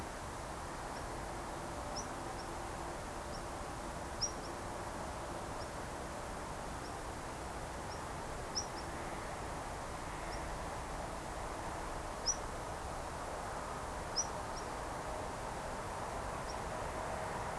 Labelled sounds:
Black Redstart (Phoenicurus ochruros)
- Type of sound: call
- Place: Aichtal nocmig, Stuttgart, Baden-Württemberg, Germany
- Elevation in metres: 380
- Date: 2023-07-31 05:30